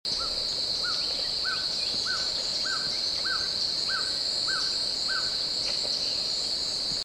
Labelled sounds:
Amazonian Trogon (Trogon ramonianus)
- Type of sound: song
- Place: Bosque Camino A Puerto Arturo - Solano, Caqueta, Colombia
- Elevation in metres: 240
- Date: 2022-02-20 14:30